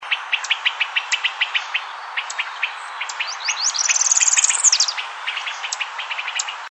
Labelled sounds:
Tropical Parula (Setophaga pitiayumi)
- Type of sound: call
- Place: Tariquia, El Cajón, Tarija, Bolivia
- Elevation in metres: 670
- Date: 2004-08-20 7:00